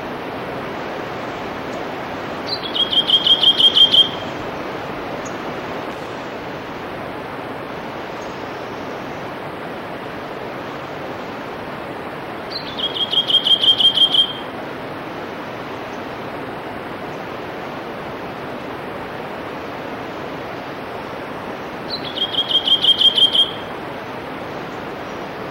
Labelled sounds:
Slaty Robin (Peneothello cyanus)
- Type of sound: song